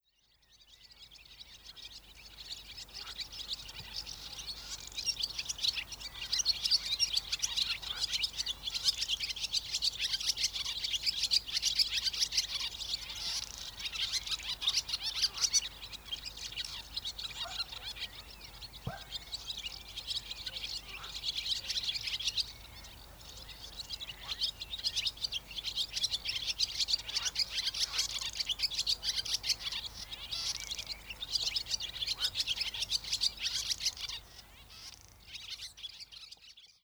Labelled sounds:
Barn Swallow (Hirundo rustica)
- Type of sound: song
- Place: Nereto, TE, Italy
- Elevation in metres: 80
- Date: 2020-05-08 17:00
- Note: Several birds perched on a cable, among field of grains